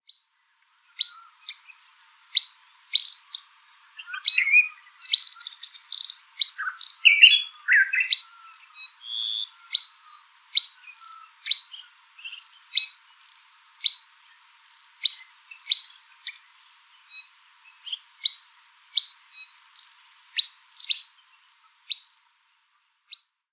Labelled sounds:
Green-winged Pytilia (Pytilia melba)
- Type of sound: call
- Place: City of Matlosana (near Klerksdorp), Southern DC, North West, South Africa
- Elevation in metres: 1400
- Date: 2021-04-01 08:30